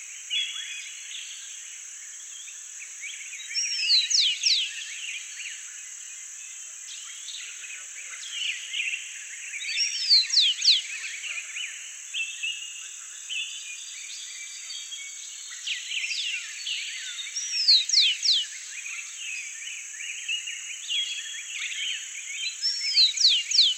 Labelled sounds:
Rufous-collared Sparrow (Zonotrichia capensis)
- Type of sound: song